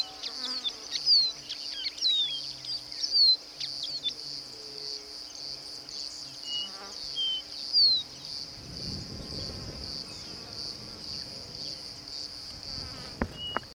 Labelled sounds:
Dark-throated Seedeater (Sporophila ruficollis)
- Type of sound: song